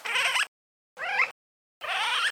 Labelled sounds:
Smooth-billed Ani (Crotophaga ani)
- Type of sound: flight call
- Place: Cabo Rojo, Llanos Costa, Cabo Rojo, Puerto Rico
- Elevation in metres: 10
- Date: 2012-10-01 11:00
- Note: This call is often produced one or more times just prior to taking flight, at which point anis switch to the flight call. Pre-flight calls are not always made before initiating flight but have only been recorded before the individual producing the call takes flight